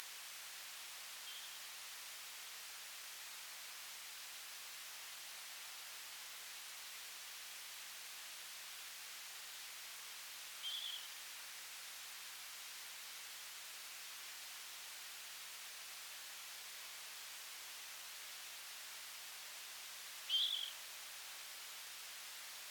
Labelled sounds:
Water Rail (Rallus aquaticus)
- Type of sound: nocturnal flight call
- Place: Belton Woods, Grantham, United Kingdom
- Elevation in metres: 130
- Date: 2021-04-20 04:00